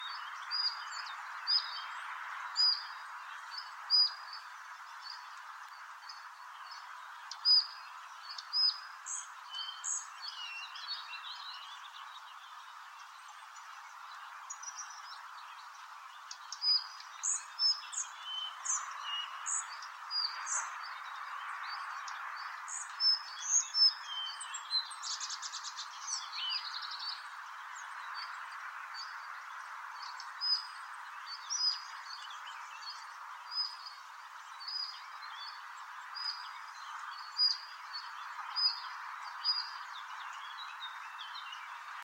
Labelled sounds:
Collared Flycatcher (Ficedula albicollis)
- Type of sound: call, song
- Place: Osijek, Općina Osijek, Osječko-baranjska županija, Croatia
- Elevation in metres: 80
- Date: 2021-04-23 10:00
- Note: high pass filter; with Anita Rakitić